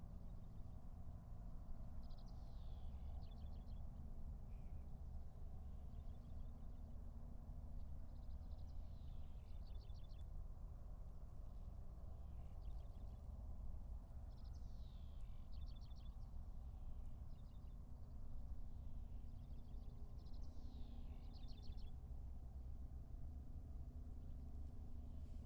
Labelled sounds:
Puna Pipit (Anthus brevirostris)
- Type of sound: song